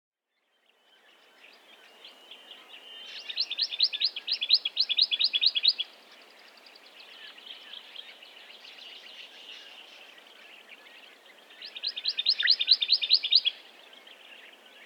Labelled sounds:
White-winged Triller (Lalage tricolor)
- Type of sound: song
- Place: Paroo Darling National Park, New South Wales, Australia
- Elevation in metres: 120
- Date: 2020-08-30 09:30